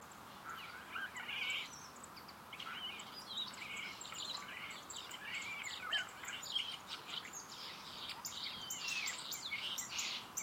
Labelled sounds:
Common Starling (Sturnus vulgaris)
- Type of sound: call, mimicry/imitation, song, wing beat
- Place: Arbus, Pyrénées-Atlantiques, Nouvelle-Aquitaine, France
- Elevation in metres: 220
- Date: 2020-08-02 15:00